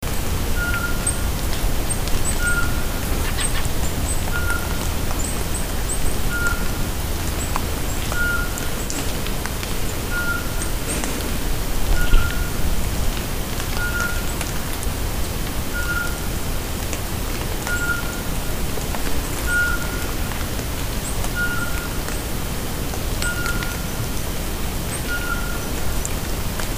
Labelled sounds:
Eurasian Pygmy Owl (Glaucidium passerinum)
- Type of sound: song
- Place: Spisz, Falsztyn, Poland
- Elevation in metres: 700
- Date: 2009-11-10 14:30